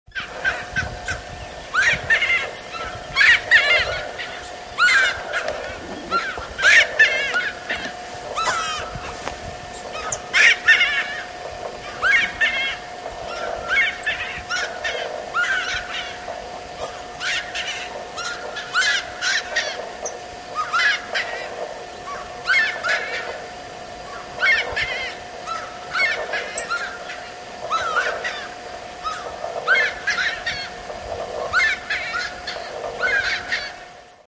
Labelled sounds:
Giant Wood Rail (Aramides ypecaha)
- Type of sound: duet, song
- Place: Estância Santa Maria - Jaguarão, Rio Grande do Sul, Brazil
- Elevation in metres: 25
- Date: 2006-03-26